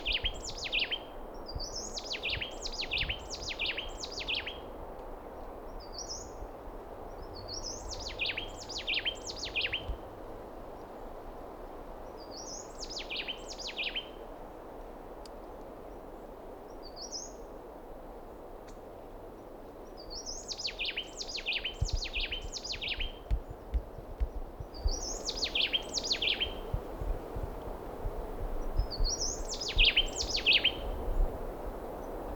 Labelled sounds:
Cabanis's Wren (Cantorchilus modestus)
- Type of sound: song
- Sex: female, male
- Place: Cayo; Mountain Pine Ridge Forest Reserve, Cooma Cairn Road, Belize
- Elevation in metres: 535
- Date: 2016-05-11 10:30
- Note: Duet. Sparse, open pine forest with dense understory. Same pair as XC319019, XC319021, XC319023, XC319025, XC319026. Field Number: BZ2016 JRS 050